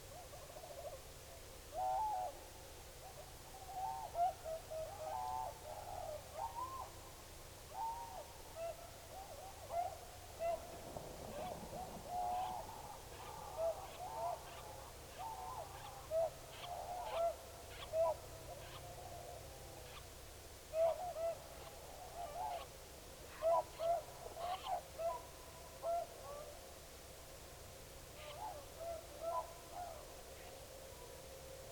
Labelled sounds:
Tundra Swan (Cygnus columbianus)
- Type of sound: flight call
- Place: Tjele, Viborg Municipality, Central Denmark Region, Denmark
- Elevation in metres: 10
- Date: 2021-11-22 00:00